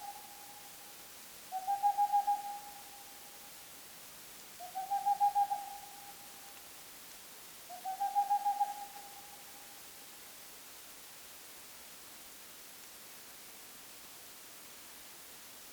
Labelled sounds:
Boreal Owl (Aegolius funereus)